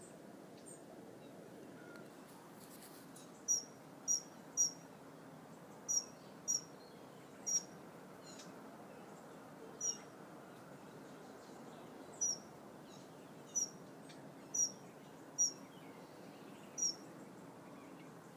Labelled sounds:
Dunnock (Prunella modularis)
- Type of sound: call